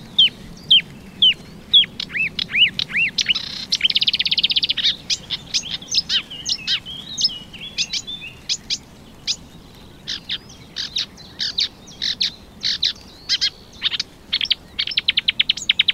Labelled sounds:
Marsh Warbler (Acrocephalus palustris)
- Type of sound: song